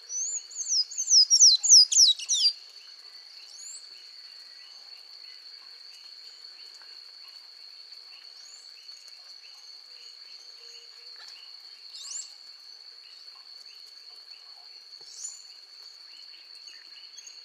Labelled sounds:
Sayaca Tanager (Thraupis sayaca)